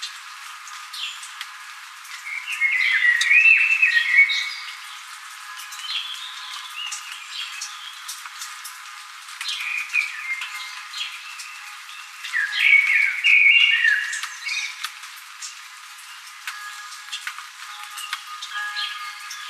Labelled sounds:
Common Blackbird (Turdus merula)
- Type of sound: song